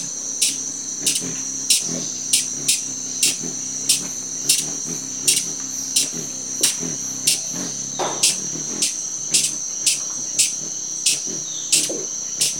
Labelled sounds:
Blue-fronted Lancebill (Doryfera johannae)
- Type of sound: call